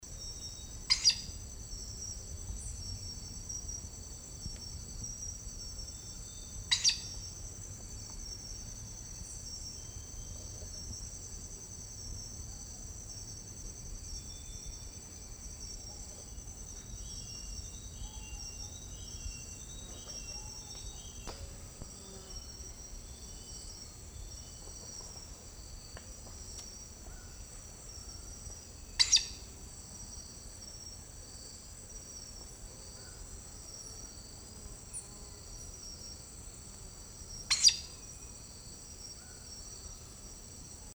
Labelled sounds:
Stripe-billed Aracari (Pteroglossus sanguineus)
- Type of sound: call
- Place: 30km SE San Lorenzo, Esmeraldas, Ecuador
- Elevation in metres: 120
- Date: 1997-07-24 07:00
- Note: Natural call from bird about 25m up in subcanopy of in selectively-logged tropical forest. Mandible of this bird appeared dark. Probably a subadult